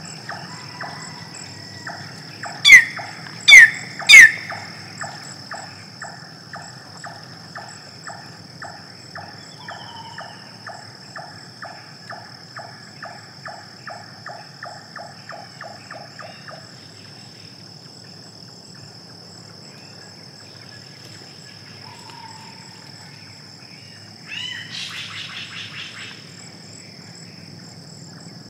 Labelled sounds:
Large-tailed Nightjar (Caprimulgus macrurus)
- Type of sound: song